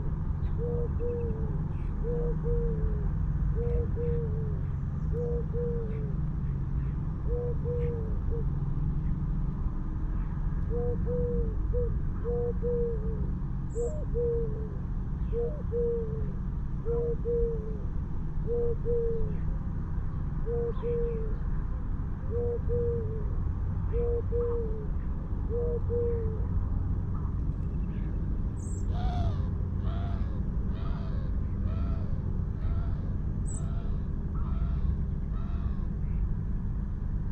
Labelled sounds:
Eurasian Collared Dove (Streptopelia decaocto)
- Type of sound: call, flight call
- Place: Praia Dona Ana (near Lagos), Faro, Portugal
- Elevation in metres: 0
- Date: 2022-08-18 09:01